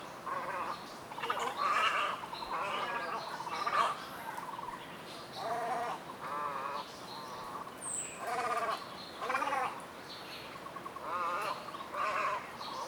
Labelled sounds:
Little Egret (Egretta garzetta)
- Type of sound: call
- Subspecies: garzetta
- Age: adult
- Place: Taiwan, Nantou County, Taiwan Province
- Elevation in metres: 260
- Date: 2021-03-11 08:36
- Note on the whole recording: The calling of a group of c.10 individuals in a roosting or potentially nesting wood stand in the center of a pond, with most of the individuals showing its pink-breeding-color in the front of its bill. Although there is also about the same numbers of Black-crowned Night Heron in the same wood stand, but most of the sound heard in this record were given by the Little Egrets. Most calls were between 1,000-3,000Hz, with the wobbling sounds between 1,000-1,800Hz most interesting